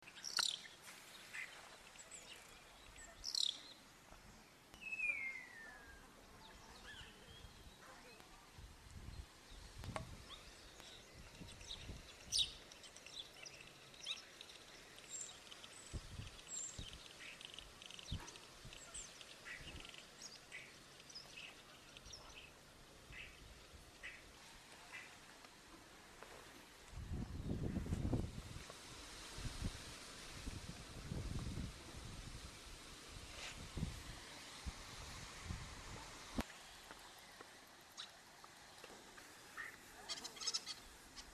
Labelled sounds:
Common Starling (Sturnus vulgaris)
- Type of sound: call
- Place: Peredo da Bemposta, Mogadouro, Bragança, Portugal
- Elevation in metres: 700
- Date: 2018-10-06 11:53